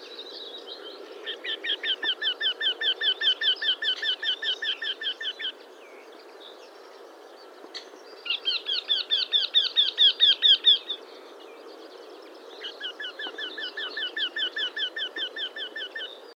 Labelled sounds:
Eurasian Wryneck (Jynx torquilla)
- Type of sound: song